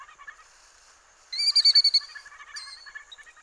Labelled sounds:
Killdeer (Charadrius vociferus)
- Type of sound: alarm call
- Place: Minatitlán, Veracruz, Mexico
- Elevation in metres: 10
- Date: 2021-01-19 10:30